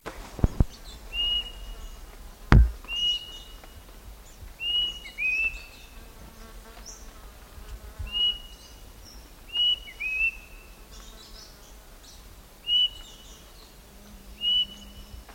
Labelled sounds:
Rusty-breasted Cuckoo (Cacomantis sepulcralis)
- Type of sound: song
- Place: Sulawesi; Lore Lindu NP, above Anaso, Indonesia
- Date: 2000-04-03
- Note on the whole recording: Previously published on AVoCet as AV4896. Certainty: 100%. ID determined by: seen only in flight [Ed.: very close match to XC cuts of this in Sulawesi]. GPS: Xeno-canto